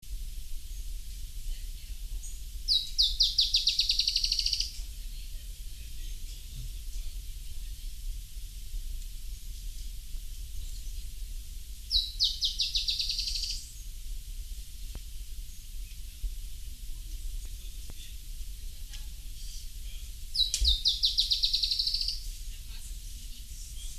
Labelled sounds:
Dusky-tailed Antbird (Drymophila malura)
- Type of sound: song
- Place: Reserva Biológica Estadual da Canela Preta, Botuverá Santa Catarina, Brazil
- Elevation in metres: 550
- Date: 2010-03-31 17:00